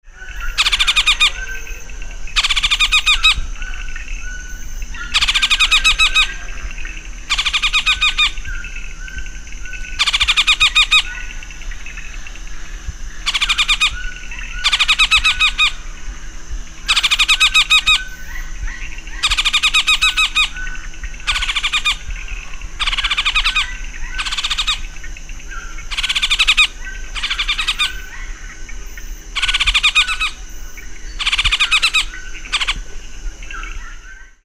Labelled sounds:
Yellow-tufted Woodpecker (Melanerpes cruentatus)
- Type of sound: call
- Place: Tipishca Lodge, Madre de Dios, Peru
- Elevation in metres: 150
- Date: 2009-08-01 17:45
- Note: At least 2 birds going to roost